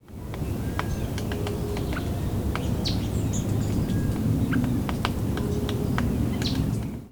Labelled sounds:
Creamy-bellied Thrush (Turdus amaurochalinus)
- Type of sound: call
- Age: adult
- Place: Serra dos Cocais, Valinhos, São Paulo, Brazil
- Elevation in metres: 800
- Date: 2020-09-19 06:30